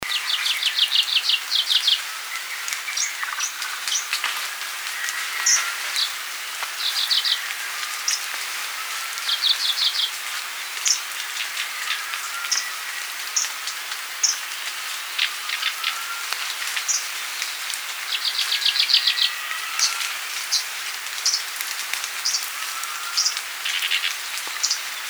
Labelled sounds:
Arctic Warbler (Phylloscopus borealis)
- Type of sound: song
- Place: Emei Feng, Fujian, China
- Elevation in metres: 1500
- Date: 2014-05-12 11:17